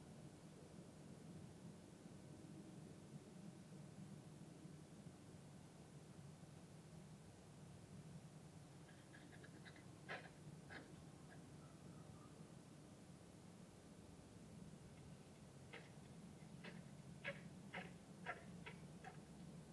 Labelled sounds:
Eurasian Bittern (Botaurus stellaris)
- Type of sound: flight call